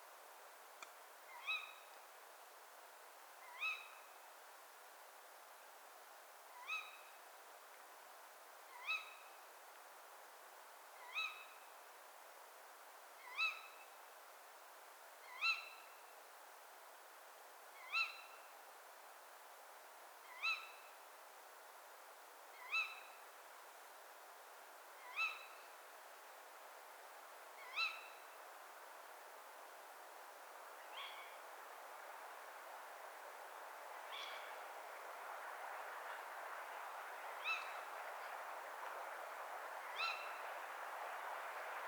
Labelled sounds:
Tawny Owl (Strix aluco)